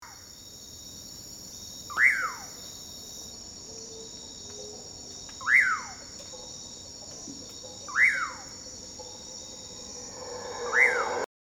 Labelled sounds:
Pauraque (Nyctidromus albicollis)
- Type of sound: call
- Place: Pipeline road - begin, Panama
- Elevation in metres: 70
- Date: 2013-03-26 06:00
- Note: bird calling at the the Discovery Center